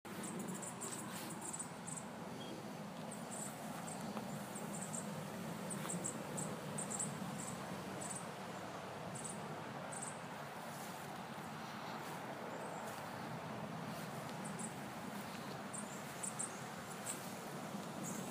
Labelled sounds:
Chipping Sparrow (Spizella passerina)
- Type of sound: begging call, call
- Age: juvenile
- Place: Yorktown (near Yorktown Heights), Westchester County, New York, United States
- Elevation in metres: 130
- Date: 2014-07-23 18:30
- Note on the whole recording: Fledged juveniles in trees begging parents for food